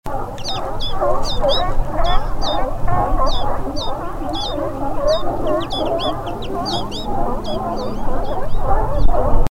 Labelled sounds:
American Goldfinch (Spinus tristis)
- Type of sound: 6 independent HY birds Recorded on a Marantz PMD661 recorder using a Sennheiser ME66 microphone. playback-used:no